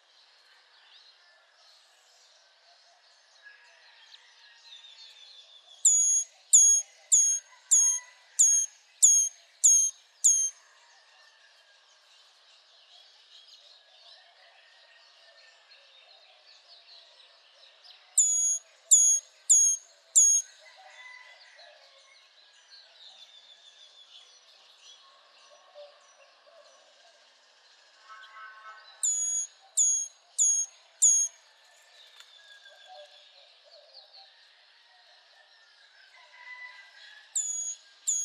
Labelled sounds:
Violet-crowned Hummingbird (Leucolia violiceps)